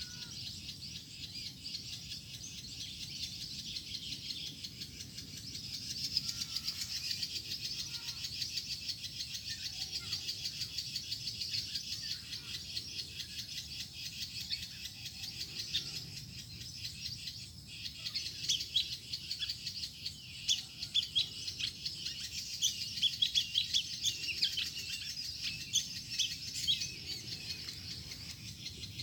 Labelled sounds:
Bar-breasted Honeyeater (Ramsayornis fasciatus)
- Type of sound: call